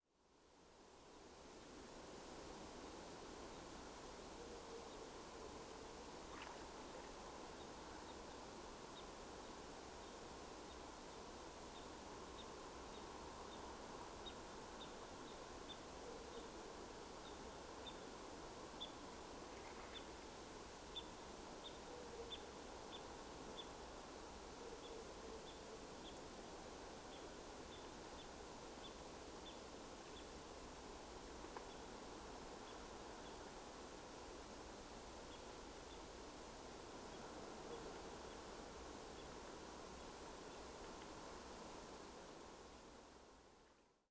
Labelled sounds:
Parrot Crossbill (Loxia pytyopsittacus)
- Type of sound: call, flight call
- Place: Robertsfors Ö, Robertsfors Municipality, Västerbottens län, Sweden
- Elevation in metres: 0
- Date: 2022-10-24 07:00